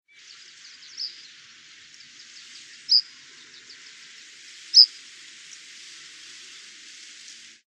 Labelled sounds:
Common Reed Bunting (Emberiza schoeniclus)
- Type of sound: call
- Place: Uitkerkse polders, West-Vlaanderen, Belgium
- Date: 2007-03-25 08:30